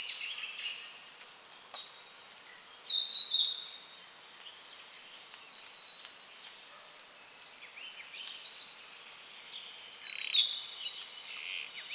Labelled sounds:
Scarlet Myzomela (Myzomela sanguinolenta)
- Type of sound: song